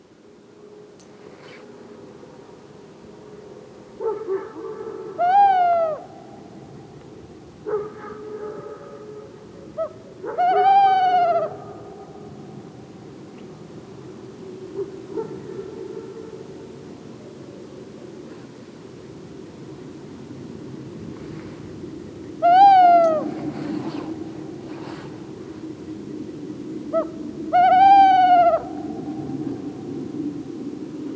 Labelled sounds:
Tawny Owl (Strix aluco)
- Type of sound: song
- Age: adult
- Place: İbradı, Antalya, Turkey
- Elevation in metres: 800
- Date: 2023-05-06 20:00